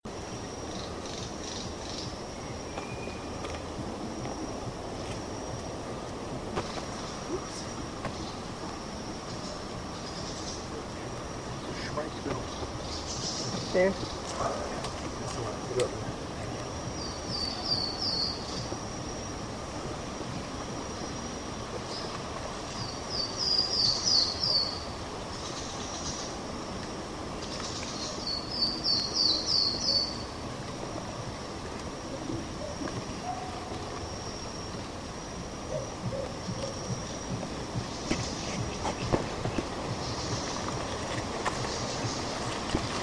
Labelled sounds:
Chestnut-throated Flycatcher (Myiagra castaneigularis)
- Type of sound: song
- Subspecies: whitneyi
- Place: Colo-i Suva Forest Park, Fiji
- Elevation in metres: 190
- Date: 2015-09-15 08:00